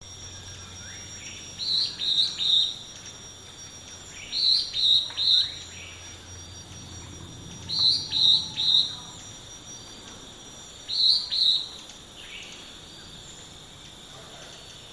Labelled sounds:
Yellow-bellied Bulbul (Alophoixus phaeocephalus)
- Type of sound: call
- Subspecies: phaeocephalus
- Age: adult
- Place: Taman Negara (Kuala Tahan), Pahang, Malaysia
- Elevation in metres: 80
- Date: 2022-06-22 11:00